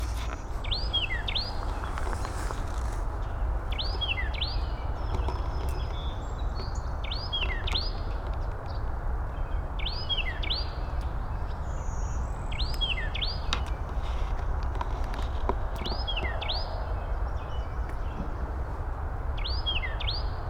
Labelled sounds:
Carolina Wren (Thryothorus ludovicianus)
- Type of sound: song
- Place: Haldimand (near York), Haldimand County, Ontario, Canada
- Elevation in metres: 180
- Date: 2016-05-11 08:45
- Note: Recorded by Phil